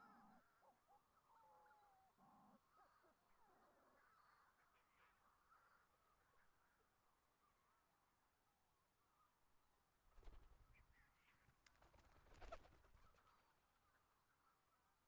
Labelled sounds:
Manx Shearwater (Puffinus puffinus)